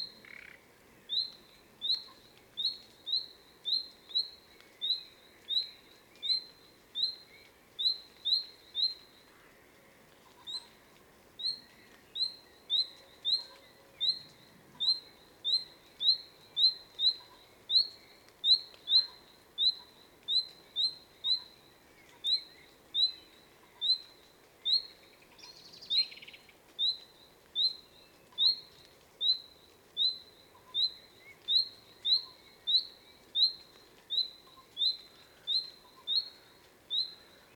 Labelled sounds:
Common Nightingale (Luscinia megarhynchos)
- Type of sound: alarm call